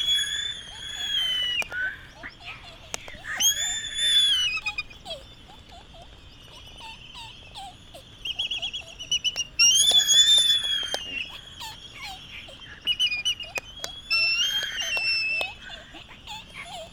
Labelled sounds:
Laysan Albatross (Phoebastria immutabilis)
- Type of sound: call